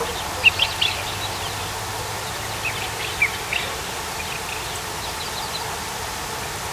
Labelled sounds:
Japanese Quail (Coturnix japonica)
- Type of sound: flight call, nocturnal flight call
- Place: Kabansky District, Buryatiya Republits, Russian Federation
- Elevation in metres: 460
- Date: 2019-06-22 05:00